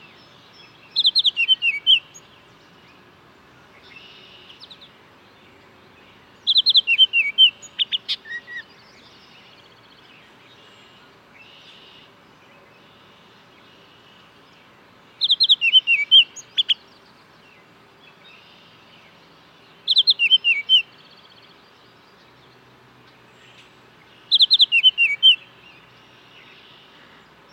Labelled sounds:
Baltimore Oriole (Icterus galbula)
- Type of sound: song